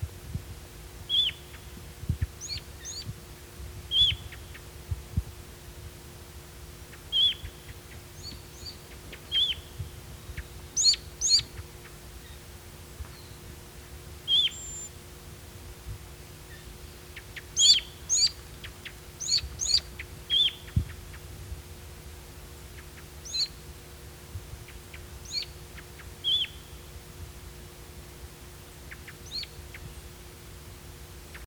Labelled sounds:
Chiguanco Thrush (Turdus chiguanco)
- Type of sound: call